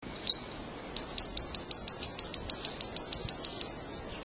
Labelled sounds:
Yellow-lored Tody-Flycatcher (Todirostrum poliocephalum)
- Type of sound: song
- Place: Near Salto do Pirai, Santa Catarina, Brazil
- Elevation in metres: 30
- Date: 2006-12-17 11:52